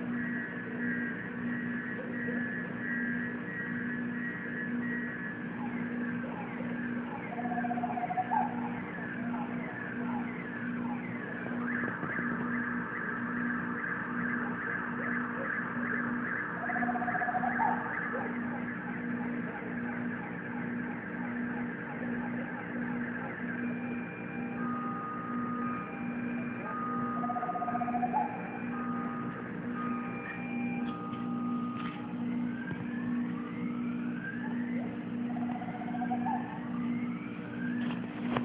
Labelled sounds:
Tropical Screech Owl (Megascops choliba)
- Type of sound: call